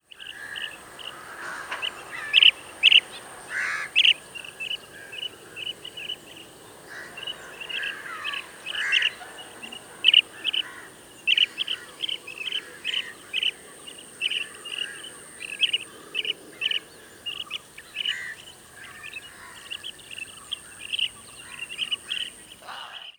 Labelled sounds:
Blue-tailed Bee-eater (Merops philippinus)
- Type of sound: call
- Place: Kuniyan Bridge കുണിയൻ പാലം (near Karivellur), Kasaragod, Kerala, India
- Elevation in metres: 0
- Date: 2021-10-28 09:30